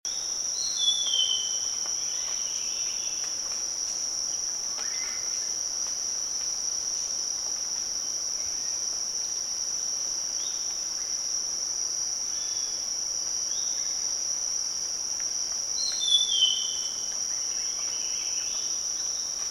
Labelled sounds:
Malayan Black-capped Babbler (Pellorneum nigrocapitatum)
- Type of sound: song
- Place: Pahang; Deerland, Malaysia
- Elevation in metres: 35
- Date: 2009-11-15 09:40
- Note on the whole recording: Probably same bird as on XC96395. One of a pair on the forest floor, seen well but not seen whilst vocalising. In mature tall lowland forest